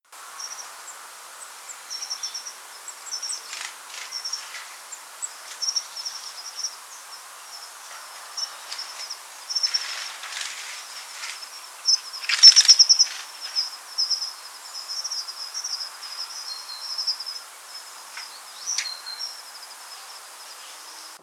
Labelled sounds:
Dunnock (Prunella modularis)
- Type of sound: flight call
- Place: Arnhem, Arnhem, Gelderland, Netherlands
- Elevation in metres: 10
- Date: 2019-09-22 07:17
- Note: a small flock passing through, I guess 4 or more